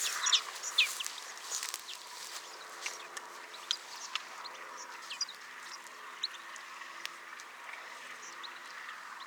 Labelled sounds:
European Greenfinch (Chloris chloris)
- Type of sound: call, flight call
- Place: Lège-Cap-Ferret, Gironde, Nouvelle-Aquitaine, France
- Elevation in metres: 10
- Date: 2019-10-21 09:00